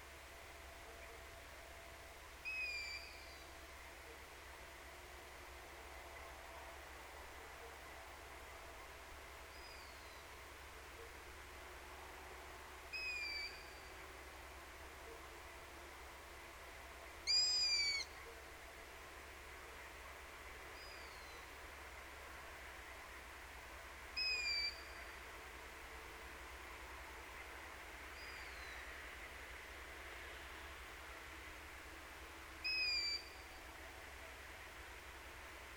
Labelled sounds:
Long-eared Owl (Asio otus)
- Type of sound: call fledglings